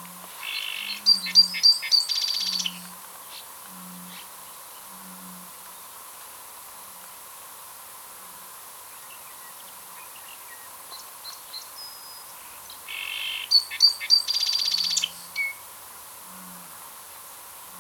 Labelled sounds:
Song Sparrow (Melospiza melodia)
- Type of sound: song